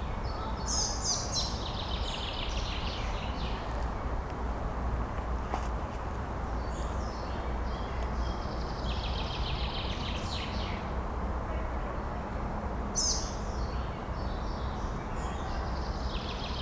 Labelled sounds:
Common Blackbird (Turdus merula)
- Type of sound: call